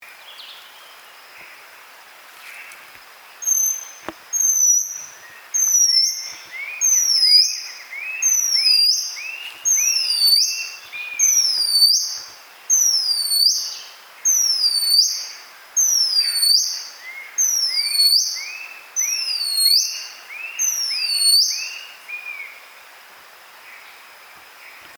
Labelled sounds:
Brazilian Laniisoma (Laniisoma elegans)
- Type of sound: song
- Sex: male
- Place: Green Trail, Reserva Ecológica de Guapiaçu, RJ, Brazil
- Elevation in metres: 170
- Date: 2017-10-20 07:30
- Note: From mid-story of mature Atlantic forest, about 40ft away. This individual has been in this exact location for about two weeks now so appears to be setting up a territory, but no female or any other singing males have been detected. Same individual as XC391933